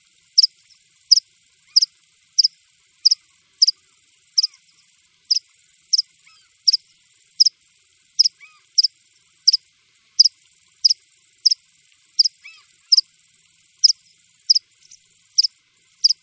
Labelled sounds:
Meadow Pipit (Anthus pratensis)
- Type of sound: alarm call